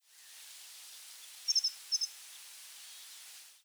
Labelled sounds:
Dunnock (Prunella modularis)
- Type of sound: flight call
- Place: Sääre, Saaremaa Parish, Saare County, Estonia
- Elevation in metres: 0
- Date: 2021-10-09 09:00